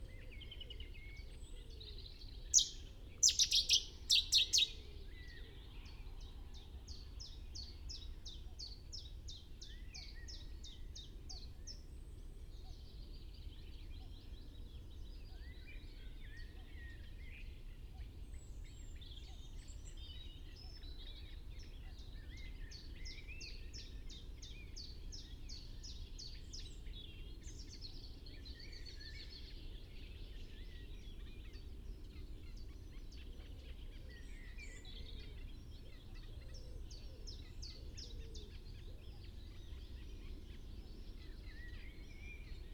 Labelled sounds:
Cetti's Warbler (Cettia cetti)
- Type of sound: song
- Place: Mendip District, Somerset, England, United Kingdom
- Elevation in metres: 0
- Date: 2017-05-13 07:33